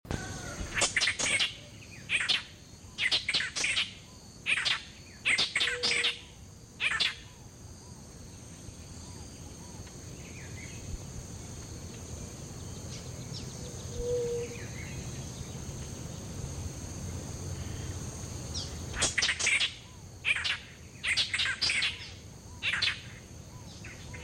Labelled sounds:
Stripe-backed Wren (Campylorhynchus nuchalis)
- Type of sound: song
- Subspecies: brevipennis
- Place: Embalse de Camatagua, Aragua, Venezuela
- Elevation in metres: 280
- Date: 1985-09-11